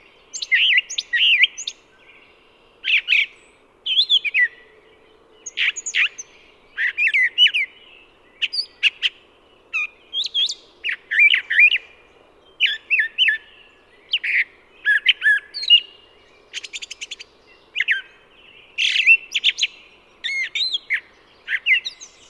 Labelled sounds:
Brown Thrasher (Toxostoma rufum)
- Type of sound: song